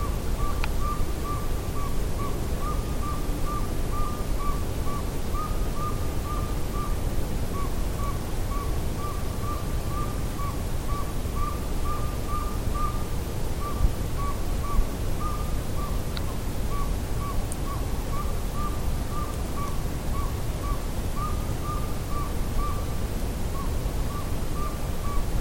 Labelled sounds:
Northern Saw-whet Owl (Aegolius acadicus)
- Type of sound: song
- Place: Desert Natural Area, Marlborough, MA, United States
- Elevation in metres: 70
- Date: 2014-12-21 20:00
- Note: Recording trimmed and amplified by 5. After I heard the bird in XC207358, I played a few recordings of saw-whet song and cries, and this bird responded with a cry and then a long run of song